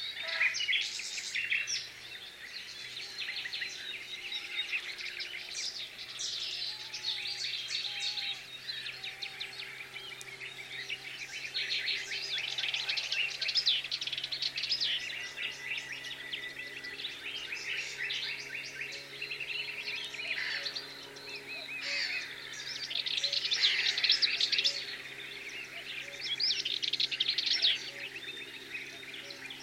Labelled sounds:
Sardinian Warbler (Curruca melanocephala)